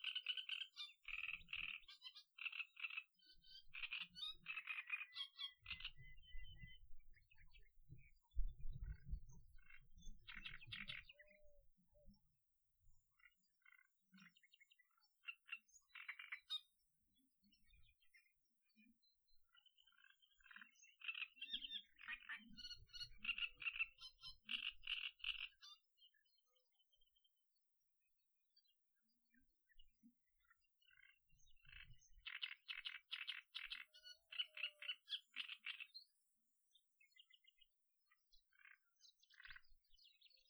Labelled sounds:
Great Reed Warbler (Acrocephalus arundinaceus)
- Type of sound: song
- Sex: male
- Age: adult
- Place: Arrondissement d'Arles (near Arles), Bouches-du-Rhône, Provence-Alpes-Côte d'Azur, France
- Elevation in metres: 0
- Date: 2023-06-03 18:00